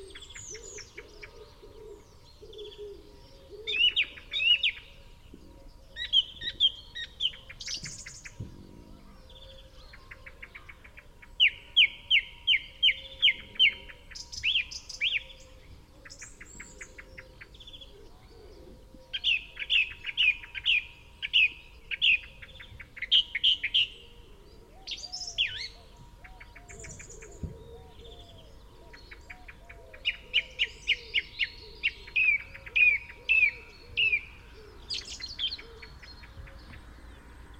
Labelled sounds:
Song Thrush (Turdus philomelos)
- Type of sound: song